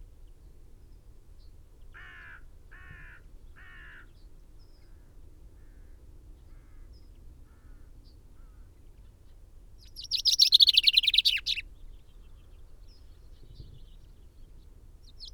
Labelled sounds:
Common Chaffinch (Fringilla coelebs)
- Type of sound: song